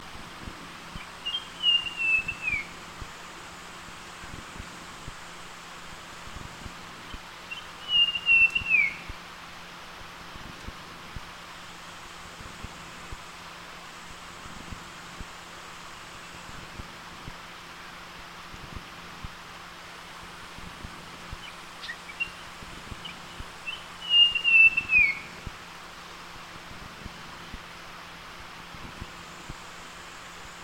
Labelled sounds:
Northern Fantail (Rhipidura rufiventris)
- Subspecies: gularis
- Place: Dabra, Southern Mamberamo basin, Papua, Indonesia
- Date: 2000-09-06 09:05